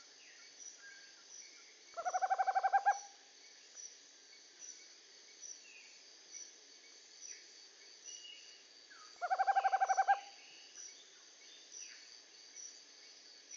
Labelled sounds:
Tropical Screech Owl (Megascops choliba)
- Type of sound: song